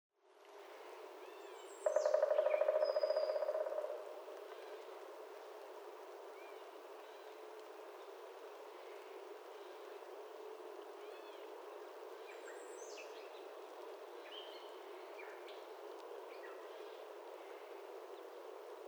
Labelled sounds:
Pileated Woodpecker (Dryocopus pileatus)
- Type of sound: drumming
- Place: Baxter's Hollow, Sauk County, Wisconsin, United States
- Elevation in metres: 340
- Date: 2011-05-18 08:17